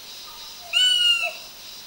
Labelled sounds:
Lesser Yellownape (Picus chlorolophus)
- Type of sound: call
- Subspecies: rodgeri
- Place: Fraser's Hill, Pahang, Malaysia
- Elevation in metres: 1200
- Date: 2013-09-12 15:30